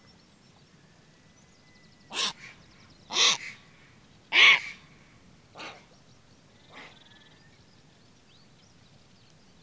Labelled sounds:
Grey Heron (Ardea cinerea)
- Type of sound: nocturnal flight call
- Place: Ballyvoge, Cork, County Cork, Ireland
- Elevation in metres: 50
- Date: 2022-06-29 02:00